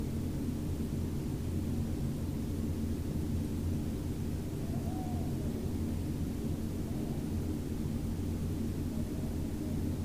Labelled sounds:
Tawny Owl (Strix aluco)
- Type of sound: call
- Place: Loosbroek, Bernheze, Noord-Brabant, Netherlands
- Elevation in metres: 10
- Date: 2021-05-02 00:14